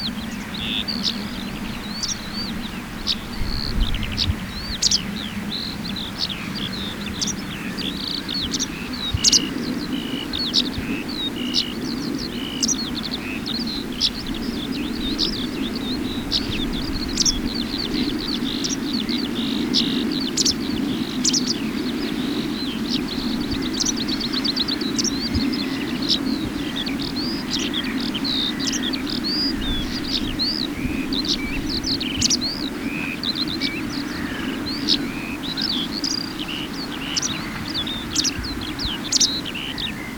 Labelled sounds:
White Wagtail (Motacilla alba)
- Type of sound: call